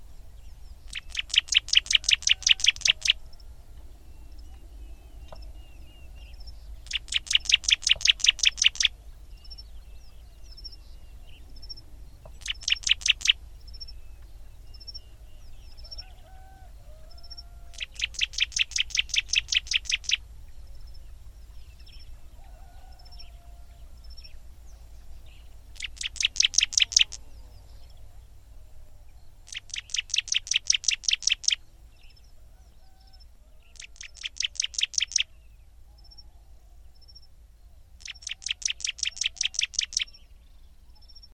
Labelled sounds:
Grey-backed Camaroptera (Camaroptera brevicaudata)
- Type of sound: song